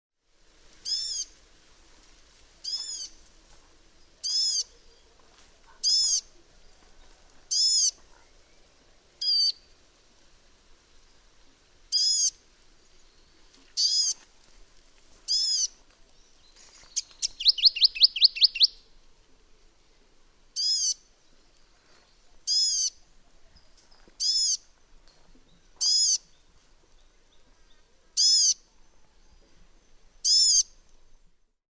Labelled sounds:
Souimanga Sunbird (Cinnyris sovimanga)
- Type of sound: call, song
- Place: Ankarafantsika NP, Mahajanga, Madagascar
- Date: 2012-10-10 07:00